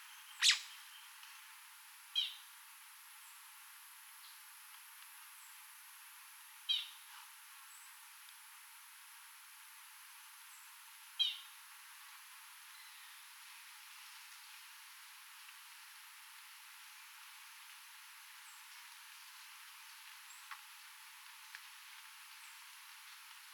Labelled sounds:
Kinglet Manakin (Machaeropterus regulus)
- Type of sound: call